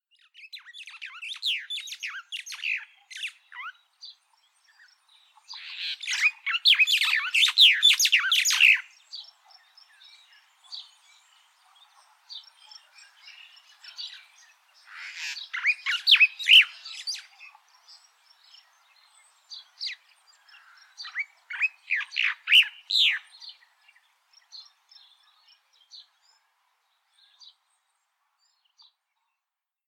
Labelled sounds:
White-browed Sparrow-Weaver (Plocepasser mahali)
- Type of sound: call
- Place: Klerksdorp, Southern DC, North West, South Africa
- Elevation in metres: 1300
- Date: 2018-10-14 14:00